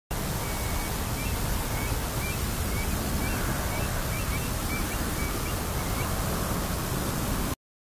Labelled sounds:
Eurasian Stone-curlew (Burhinus oedicnemus)
- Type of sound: flight call, nocturnal flight call
- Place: Great Britain (near Pulborough), West Sussex, England, United Kingdom
- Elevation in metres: 10
- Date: 2019-03-22 23:11